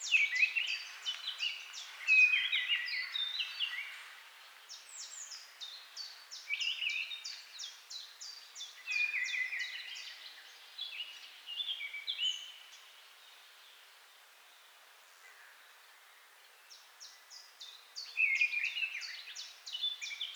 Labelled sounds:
Mistle Thrush (Turdus viscivorus)
- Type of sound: song